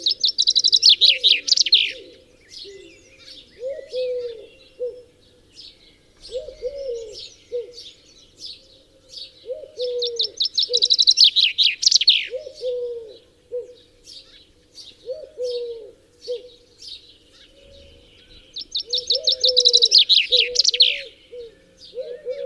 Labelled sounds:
Common Chaffinch (Fringilla coelebs)
- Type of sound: song
- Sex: male
- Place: Ryedale District (near Helperthorpe), North Yorkshire, England, United Kingdom
- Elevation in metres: 80
- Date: 2013-06-11 04:50